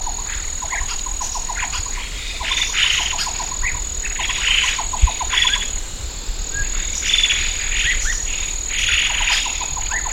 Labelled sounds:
Greater Necklaced Laughingthrush (Pterorhinus pectoralis)
- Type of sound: call
- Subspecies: picticollis
- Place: Guangdong province, Nan Kun Shan, China
- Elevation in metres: 550
- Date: 2011-07-04